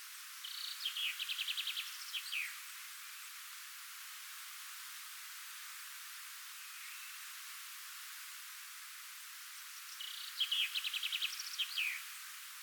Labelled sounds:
Common Chaffinch (Fringilla coelebs)
- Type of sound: song